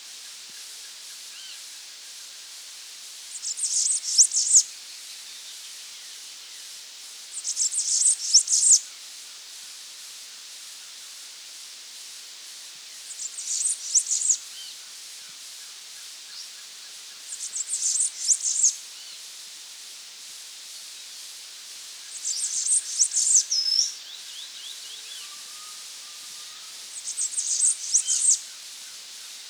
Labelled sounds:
Bananaquit (Coereba flaveola)
- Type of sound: song